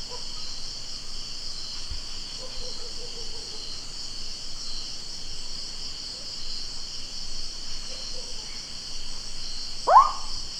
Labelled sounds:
Sunda Scops Owl (Otus lempiji)
- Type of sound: song